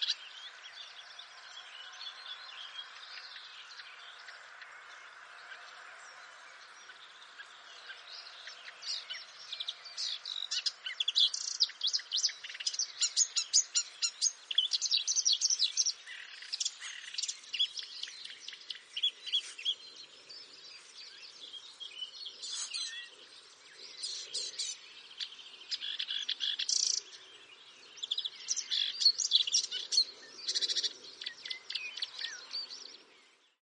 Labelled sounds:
Marsh Warbler (Acrocephalus palustris)
- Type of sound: song